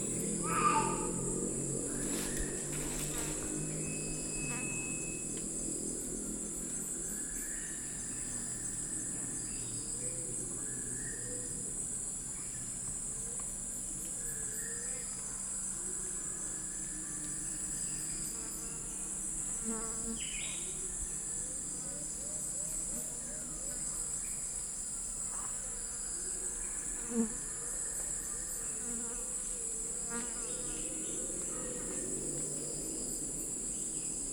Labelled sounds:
Trumpet Manucode (Phonygammus keraudrenii)
- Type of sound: call
- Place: Kokas, Kabupaten Fakfak, Papua Barat, Indonesia
- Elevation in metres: 40
- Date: 2012-08-26 16:57